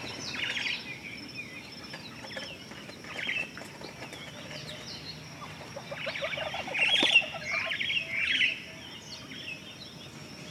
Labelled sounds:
Cape Starling (Lamprotornis nitens)
- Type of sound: call